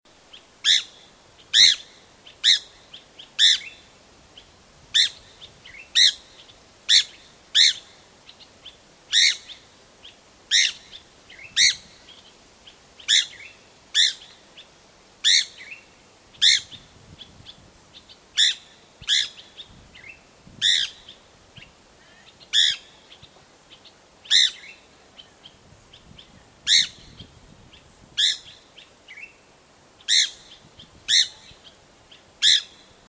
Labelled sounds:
Piapiac (Ptilostomus afer)
- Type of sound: call
- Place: hrs South Sudan Yei Town, 160 Kms SW of Juba
- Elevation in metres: 840
- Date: 2012-03-11 16:00